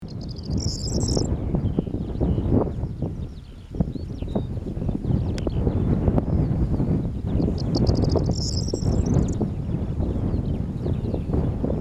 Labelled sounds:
Corn Bunting (Emberiza calandra)
- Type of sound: song
- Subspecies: calandra
- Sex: male
- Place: Toky, Pidvolochys'kyi district, Ternopil's'ka oblast, Ukraine
- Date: 2017-05-14 12:03